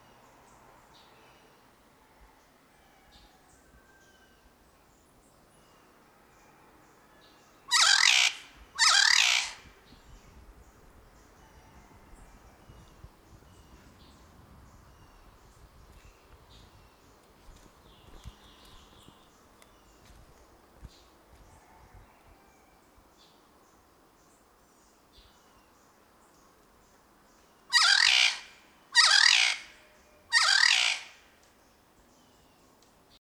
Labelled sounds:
Cuban Crow (Corvus nasicus)
- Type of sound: call